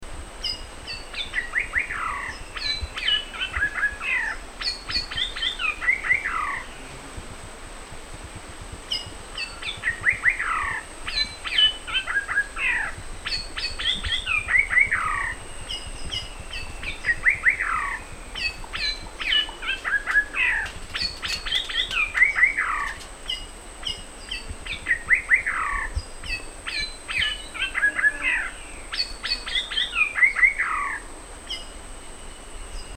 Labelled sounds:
Blue-grey Saltator (Saltator coerulescens)
- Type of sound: song
- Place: Acre, Brazil
- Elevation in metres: 140
- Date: 2013-10-11 11:00